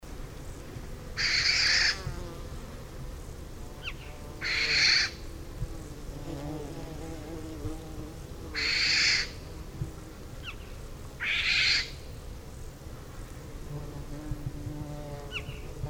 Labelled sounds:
Eurasian Golden Oriole (Oriolus oriolus)
- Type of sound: call
- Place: Aguaviva de la Vega, Soria, Castilla y León, Spain
- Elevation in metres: 950
- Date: 2020-08-09 08:30